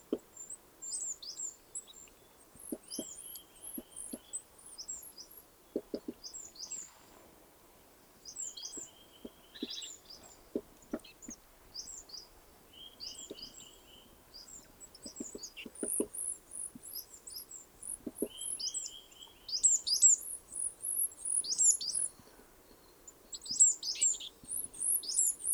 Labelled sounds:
Willow Tit (Poecile montanus)